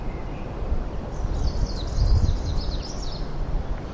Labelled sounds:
Greenish Warbler (Phylloscopus trochiloides)
- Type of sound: song
- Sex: male
- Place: Warszawa-Targówek, Warszawa, Mazowieckie, Poland
- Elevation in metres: 80
- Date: 2021-05-26 05:05